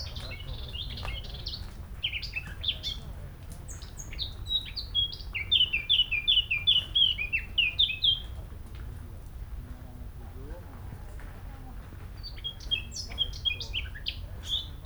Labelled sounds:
Eurasian Blackcap (Sylvia atricapilla)
- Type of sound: song
- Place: Nago-torbole, Trentino, Trentino-Alto Adige, Italy
- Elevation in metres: 190
- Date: 2020-06-13 10:15
- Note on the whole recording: Leiern song